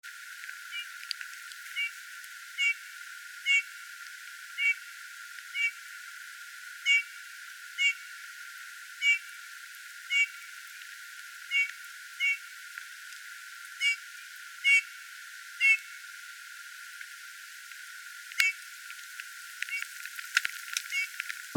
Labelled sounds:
Eurasian Bullfinch (Pyrrhula pyrrhula)
- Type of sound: call, trumpet
- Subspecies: pyrrhula
- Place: Cheboksary, gorod Cheboksary, Республика Чувашская - Чувашия, Russian Federation
- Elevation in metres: 190
- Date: 2014-12-23 10:30